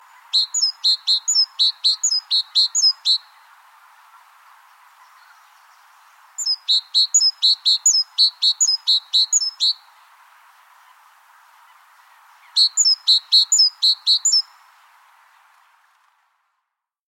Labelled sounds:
Great Tit (Parus major)
- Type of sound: song
- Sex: male
- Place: Gampelen, Erlach District, Canton of Bern, Switzerland
- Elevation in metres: 460
- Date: 2016-02-02 10:30